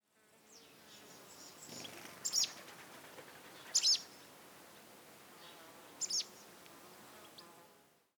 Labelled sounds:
Barn Swallow (Hirundo rustica)
- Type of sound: flight call
- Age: adult
- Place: Gmina Goniądz (near Wroceń), Powiat moniecki, Podlaskie, Poland
- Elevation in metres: 120
- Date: 2021-07-15 05:45